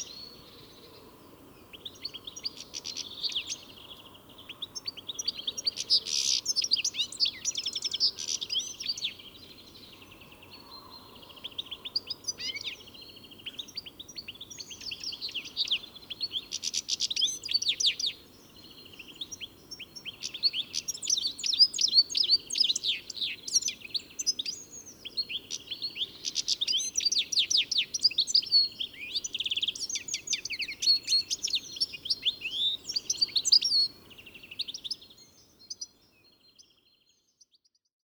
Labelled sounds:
European Goldfinch (Carduelis carduelis)
- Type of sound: song